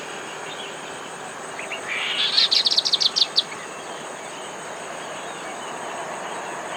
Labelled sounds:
Chestnut-capped Babbler (Timalia pileata)
- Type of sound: call
- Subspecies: smithi
- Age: adult
- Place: Mae Ai, Mae Ai District, Chiang Mai, Thailand
- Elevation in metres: 440
- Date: 2024-03-01 16:30